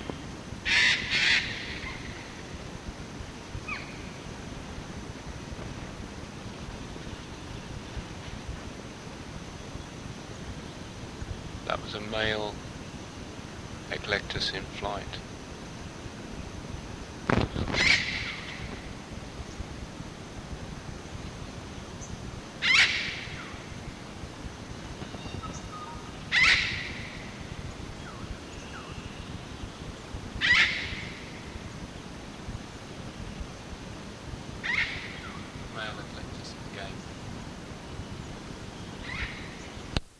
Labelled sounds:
Eclectus Parrot (Eclectus roratus)
- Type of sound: call